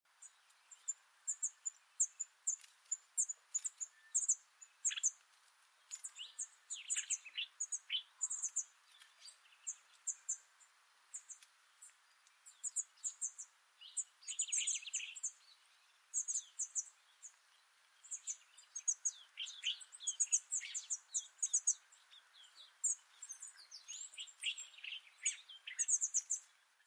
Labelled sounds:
Forest Canary (Crithagra scotops)
- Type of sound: call
- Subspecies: umbrosa
- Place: Kirstenbosch Botanical Garden, Cape Town, Western Cape, South Africa
- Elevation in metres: 130
- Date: 2016-11-12 09:00